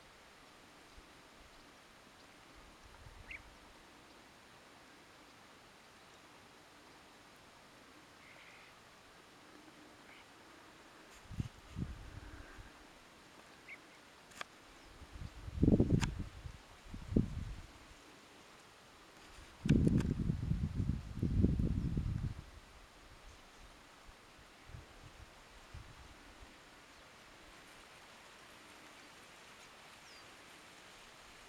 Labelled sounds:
European Bee-eater (Merops apiaster)
- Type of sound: flight call
- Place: Toky, Pidvolochys'kyi district, Ternopil's'ka oblast, Ukraine
- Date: 2017-09-04 13:18